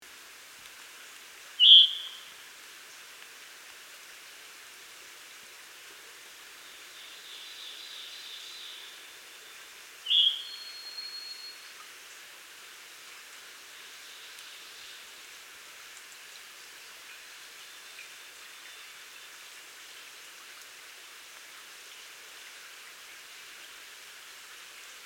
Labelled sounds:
Veery (Catharus fuscescens)
- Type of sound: call
- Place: North Shore, Madeline Island, Ashland, Wisconsin, United States
- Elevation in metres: 200
- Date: 2013-06-21 20:35
- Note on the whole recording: Calling from within flooded woodland along the side of gravel road. Bird was unseen but the sound was coming from a location where I had heard a Veery singing immediately before, and it seems to match one of the calls of that species. Recorded with homemade parabolic reflector and Olympus LS-10S